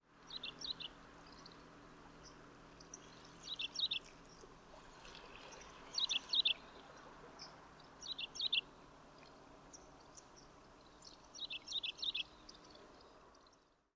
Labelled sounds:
Woodlark (Lullula arborea)
- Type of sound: flight call
- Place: Åheden, Umeå Municipality, Västerbottens län, Sweden
- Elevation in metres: 0
- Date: 2020-09-29 08:30